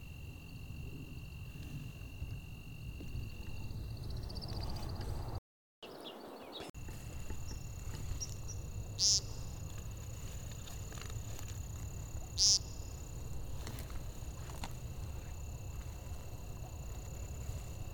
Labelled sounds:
American Woodcock (Scolopax minor)
- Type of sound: call